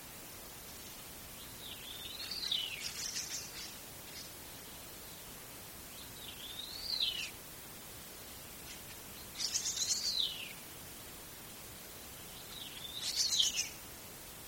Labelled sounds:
Sunda Bush Warbler (Horornis vulcanius)
- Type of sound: song